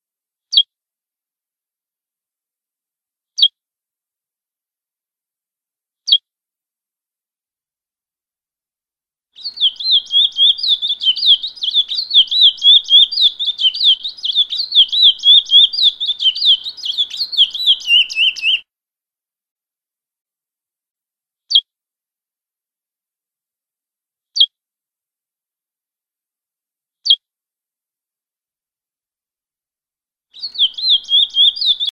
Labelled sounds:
Chestnut-bellied Seed Finch (Sporophila angolensis)
- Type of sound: song